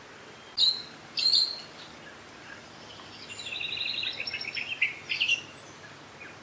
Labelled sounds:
Blacksmith Thrush (Turdus subalaris)
- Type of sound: song
- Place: Parque Estadual Altamiro de Moura Pacheco, Goianápolis, Goiás, Brazil
- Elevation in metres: 800
- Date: 2022-07-27 7:42